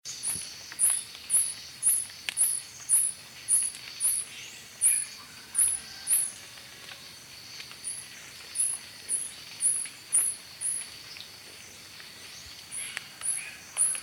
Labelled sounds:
Blue-chinned Sapphire (Chlorestes notata)
- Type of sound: song
- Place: CEPLAC Una, Una, Bahia, Brazil
- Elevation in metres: 80
- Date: 2008-06-19 6:00
- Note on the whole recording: DCB 619-3